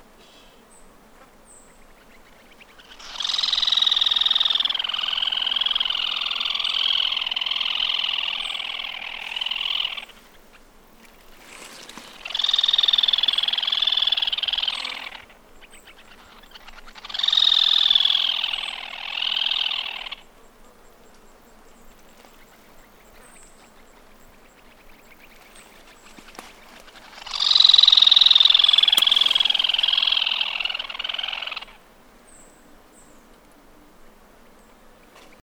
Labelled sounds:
Rufous-sided Crake (Laterallus melanophaius)
- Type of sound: canto